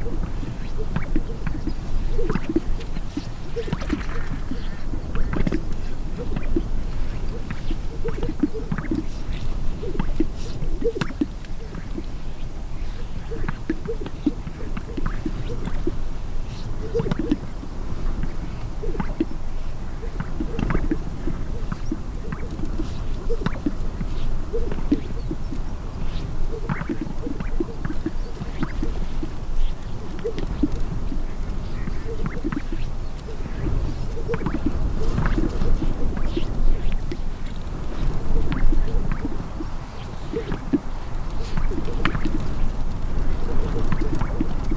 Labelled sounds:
Sage Grouse (Centrocercus urophasianus)
- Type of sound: song